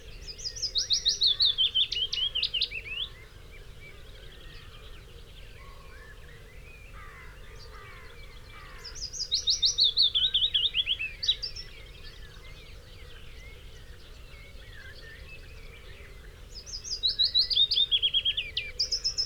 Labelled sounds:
Willow Warbler (Phylloscopus trochilus)
- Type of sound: song